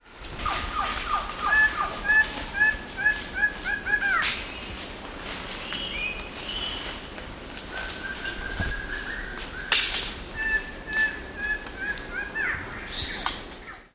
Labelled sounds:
Mouse-colored Antshrike (Thamnophilus murinus)
- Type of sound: song
- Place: Rio Grande forest reserve, Bolívar, Venezuela
- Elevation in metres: 160
- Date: 2014-01-10 00:00